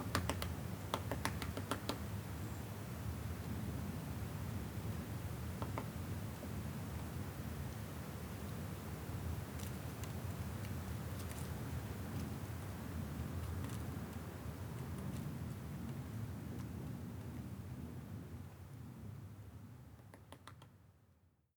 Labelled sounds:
Great Spotted Woodpecker (Dendrocopos major)
- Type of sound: foraging sound